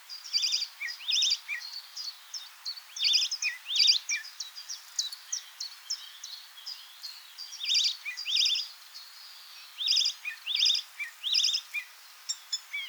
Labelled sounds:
Icterine Warbler (Hippolais icterina)